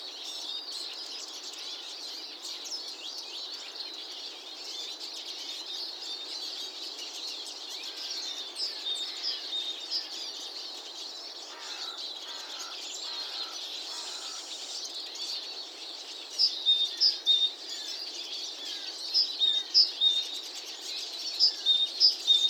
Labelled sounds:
Eurasian Siskin (Spinus spinus)
- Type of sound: call, song
- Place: Hundsbühel, Thüringen, Walgau, Vorarlberg, Austria
- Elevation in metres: 700
- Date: 2021-02-07 09:30